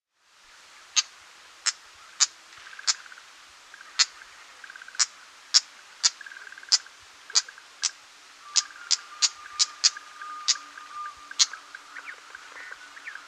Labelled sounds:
Wren-like Rushbird (Phleocryptes melanops)
- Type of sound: call
- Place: Huacarpay lake, Cuzco, Peru
- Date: 2009-07-18 08:30
- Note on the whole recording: ID certainty 100%. (Archiv. tape 541 side A track 14 seq. A)